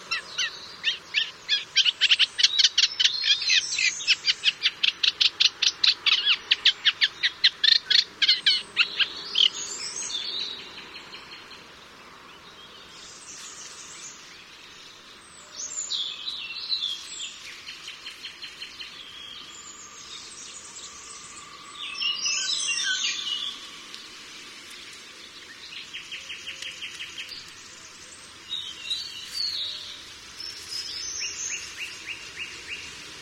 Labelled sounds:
African Reed Warbler (Acrocephalus baeticatus)
- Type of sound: song